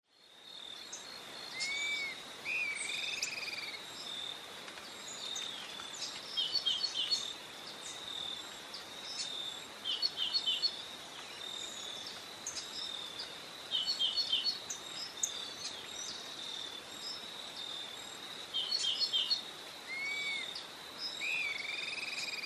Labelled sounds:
Dusky-capped Flycatcher (Myiarchus tuberculifer)
- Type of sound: song
- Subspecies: atriceps
- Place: Carretera El Cisne - Ambocas, Loja, Ecuador
- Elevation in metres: 1600
- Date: 2010-12-26 10:00